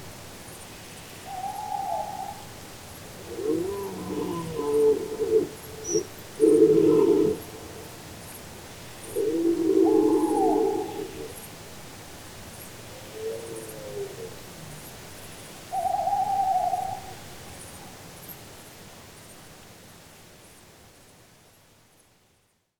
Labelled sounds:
Tawny Owl (Strix aluco)
- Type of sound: song